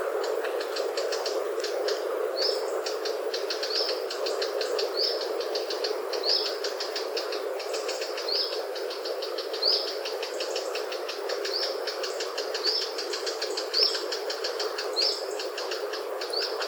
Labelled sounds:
Common Chiffchaff (Phylloscopus collybita)
- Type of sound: call